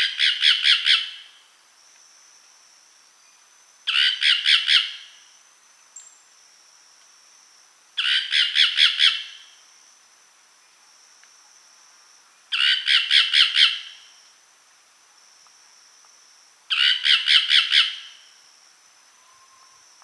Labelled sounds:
Pernambuco Foliage-gleaner (Automolus lammi)
- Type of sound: song